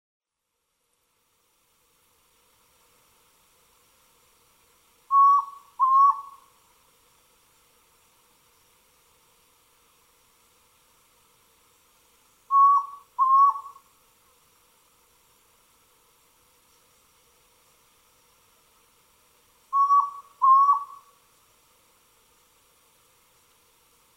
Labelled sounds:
White-throated Antpitta (Grallaria albigula)
- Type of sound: song
- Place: Serrania de Acambuco, Tartagal, Salta, Argentina
- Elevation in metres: 850
- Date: 2005-03-28